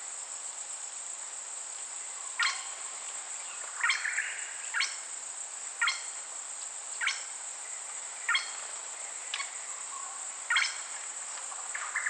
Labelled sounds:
Fork-tailed Drongo (Dicrurus adsimilis)